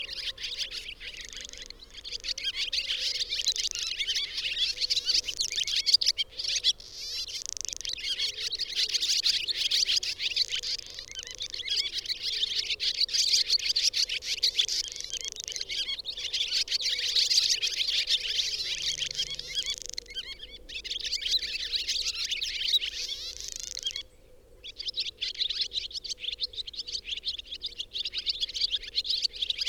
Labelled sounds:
Barn Swallow (Hirundo rustica)
- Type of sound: song
- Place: Ryedale District (near Helperthorpe), North Yorkshire, England, United Kingdom
- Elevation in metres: 80
- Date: 2014-08-04 06:19